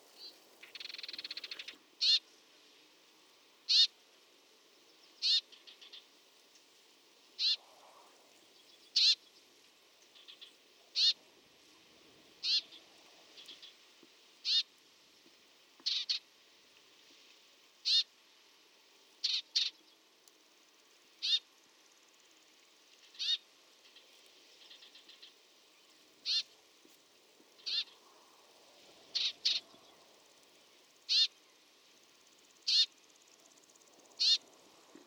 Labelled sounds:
Barred Warbler (Curruca nisoria)
- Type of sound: alarm call, begging call, call
- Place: Türju, Saaremaa Parish, Saare maakond, Estonia
- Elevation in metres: 0
- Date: 2020-07-10 10:00